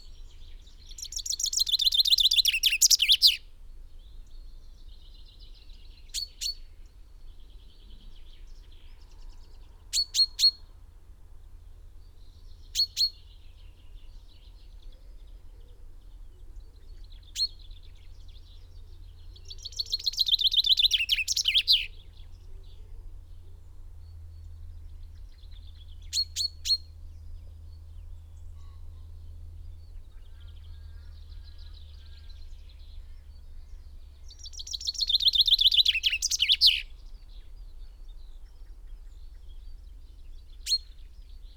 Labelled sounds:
Common Chaffinch (Fringilla coelebs)